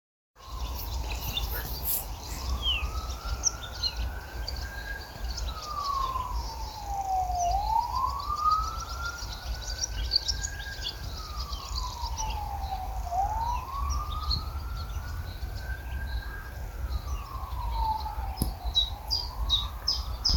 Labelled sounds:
Barn Swallow (Hirundo rustica)
- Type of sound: call
- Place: Hagenbroek, Lier, Flanders, Belgium
- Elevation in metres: 10
- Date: 2021-06-19